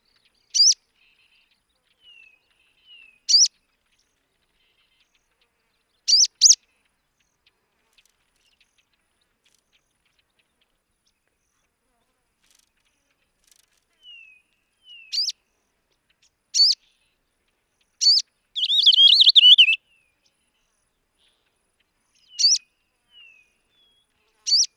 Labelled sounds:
Ashy Cisticola (Cisticola cinereolus)